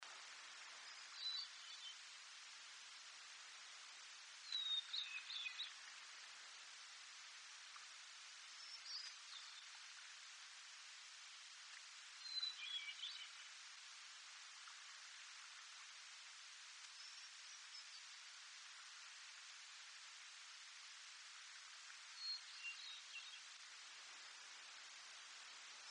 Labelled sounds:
Hermit Thrush (Catharus guttatus)
- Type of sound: song
- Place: Lower Dall Glaciers, Denali National Park, AK, United States
- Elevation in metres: 1378
- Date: 2014-06-03 03:39
- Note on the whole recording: Glaciated alpine mountains with little vegetation. Frequent mass movement in the area